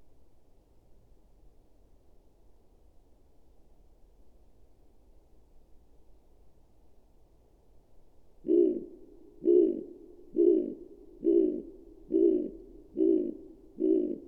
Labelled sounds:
Great Grey Owl (Strix nebulosa)
- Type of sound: song